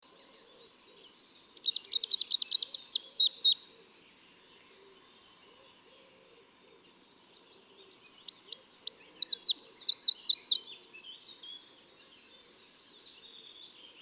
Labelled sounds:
Greenish Warbler (Phylloscopus trochiloides)
- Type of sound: song
- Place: Varnhem, Västra Götaland, Sweden
- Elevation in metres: 140
- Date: 2013-06-12 04:16